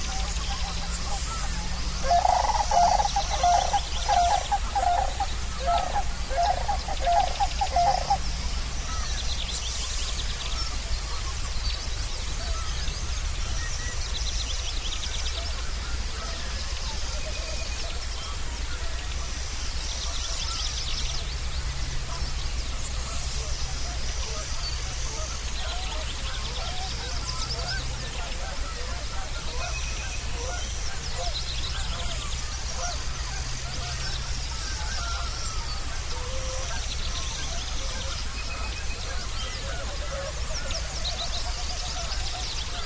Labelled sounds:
Sandhill Crane (Antigone canadensis)
- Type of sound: call